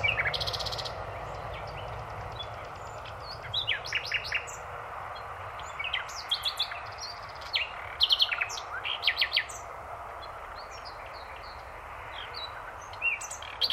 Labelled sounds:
Common Nightingale (Luscinia megarhynchos)
- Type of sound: song